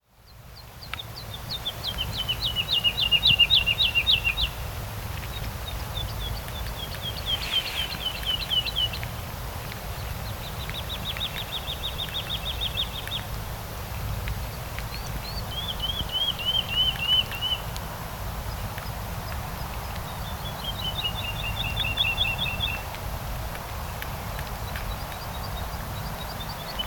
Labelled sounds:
Woodlark (Lullula arborea)
- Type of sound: song
- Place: Björke grustag Gävle, Sweden
- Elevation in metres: 20
- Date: 2022-03-22 11:25